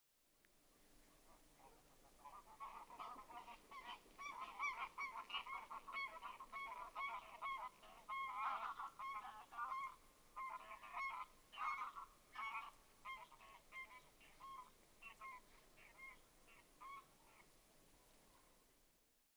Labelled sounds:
Greylag Goose (Anser anser)
- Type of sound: call
- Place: Akcja Siemianowka Bird Ringing Station (near Siemianowka), Podlaskie Voivodeship, Poland
- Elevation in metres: 150
- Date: 2020-10-04 19:30